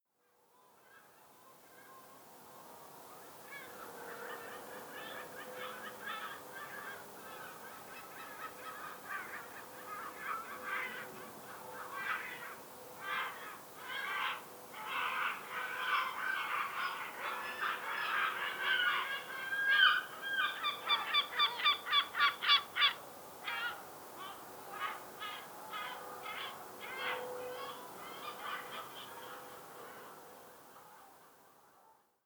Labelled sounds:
Lesser Black-backed Gull (Larus fuscus)
- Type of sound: call
- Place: Arnhem, Arnhem, Gelderland, Netherlands
- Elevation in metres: 10
- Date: 2017-04-10 04:50
- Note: roosting in the area.. Haven't seen them but I know thse are Lesser Black-backed Gulls.. No Herring Gulls around here